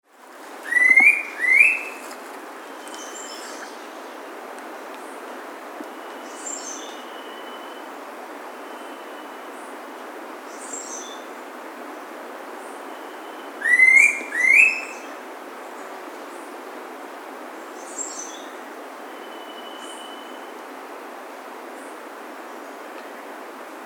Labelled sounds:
Santa Marta Antpitta (Grallaria bangsi)
- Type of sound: song
- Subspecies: bangsi
- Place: Colombia RNA El Dorado, Sierra de Santa Marta, Magdalena, Colombia
- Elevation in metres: 2000
- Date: 2007-08-26 07:00